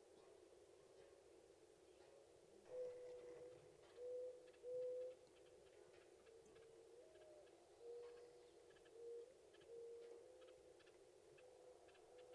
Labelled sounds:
Mourning Dove (Zenaida macroura)
- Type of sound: song